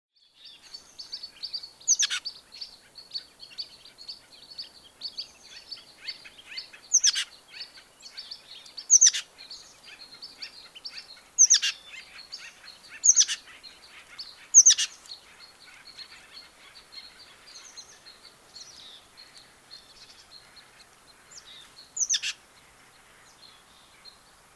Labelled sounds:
Oak Titmouse (Baeolophus inornatus)
- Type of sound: call
- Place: Mount Laguna, Agua Dulce Creek, San Diego County, California, United States
- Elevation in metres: 1700
- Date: 2018-11-18 07:51